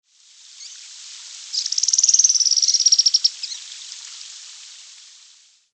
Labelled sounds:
Olrog's Cinclodes (Cinclodes olrogi)
- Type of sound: song
- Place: Quebrada del Condorito, Cordoba, Argentina
- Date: 2007-05-31